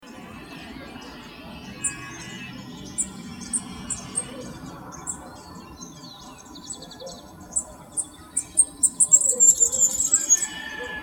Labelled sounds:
Masked Flowerpiercer (Diglossa cyanea)
- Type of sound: song
- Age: adult
- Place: Cajicá, Cajicá, Cundinamarca, Colombia
- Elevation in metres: 2600
- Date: 2020-02-07 09:30
- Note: se observan dos individuos forrajeando en matorral nativo (libando de la flor de ericacea)